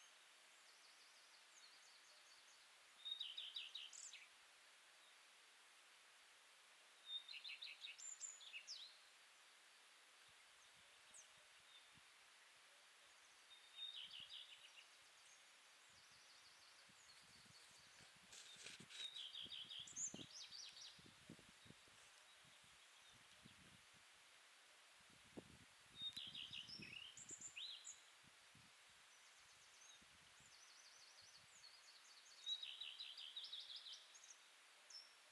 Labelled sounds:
Common Redstart (Phoenicurus phoenicurus)